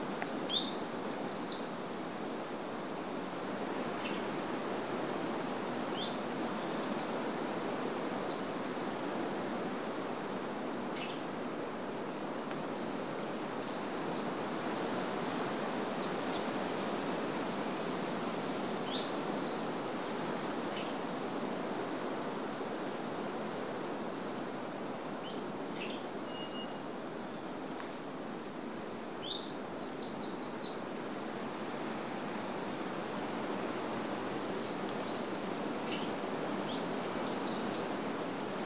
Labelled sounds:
Common Bush Tanager (Chlorospingus flavopectus)
- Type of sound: song
- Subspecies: punctulatus
- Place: Cerro Colorado, Comarca Ngobe-Bugle (formerly Chiriqui province), Panama
- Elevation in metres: 1600
- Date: 2019-07-11 08:00
- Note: One of a small flock